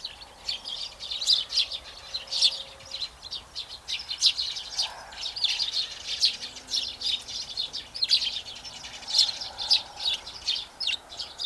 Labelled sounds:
Eurasian Tree Sparrow (Passer montanus)
- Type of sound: call